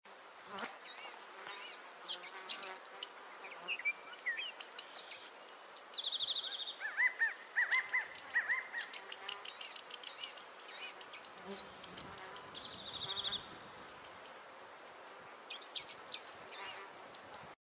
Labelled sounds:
Blue-grey Gnatcatcher (Polioptila caerulea)
- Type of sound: call, song
- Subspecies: obscura
- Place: Los Manzanos, Sierra San Pedro Martir, Baja California, Mexico
- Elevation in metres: 1500
- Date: 2001-06-14 15:40